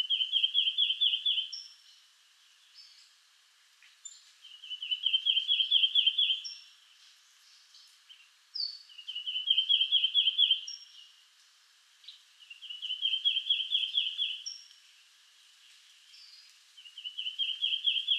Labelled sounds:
Golden Vireo (Vireo hypochryseus)
- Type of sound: song